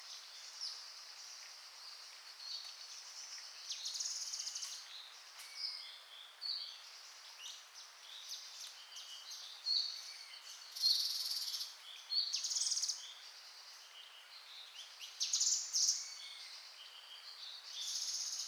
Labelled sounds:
Grey-headed Canary-flycatcher (Culicicapa ceylonensis)
- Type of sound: call, subsong
- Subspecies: antioxantha
- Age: adult, juvenile
- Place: San Khala Kiri national park, Thailand
- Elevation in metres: 100
- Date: 2023-05-21 10:30